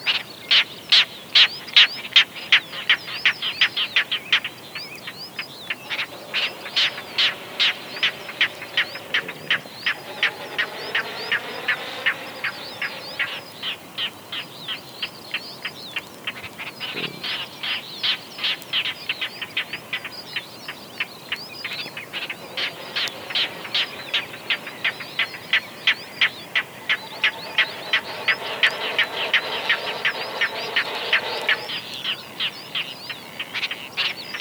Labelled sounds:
Wood Snipe (Gallinago nemoricola)